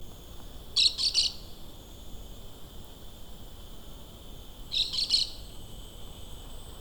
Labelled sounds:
Cobalt-winged Parakeet (Brotogeris cyanoptera)
- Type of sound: call
- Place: Tabajos tracks, Sao Gabriel da Cachoeira, Amazonas, Brazil
- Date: 2006-07-19 15:00
- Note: ID certainty 90%. (Archiv. tape 392 side A track 35 seq. A)